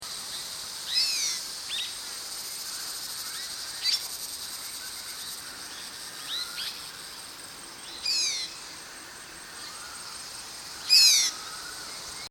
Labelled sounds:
Striated Swallow (Cecropis striolata)
- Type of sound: call
- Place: Krabi, Thailand
- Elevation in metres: 0
- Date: 2002-04-09
- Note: Flying along limestone cliff at edge of mangroves